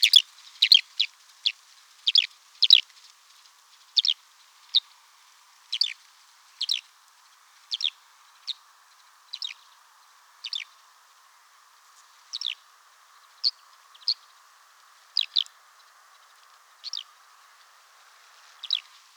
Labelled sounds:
Eurasian Skylark (Alauda arvensis)
- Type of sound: flight call
- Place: Corbreuse, Essonne, Île-de-France, France
- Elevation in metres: 150
- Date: 2020-01-18 09:00